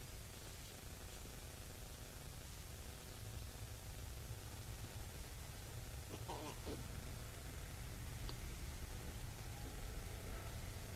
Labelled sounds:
Hooded Crow (Corvus cornix)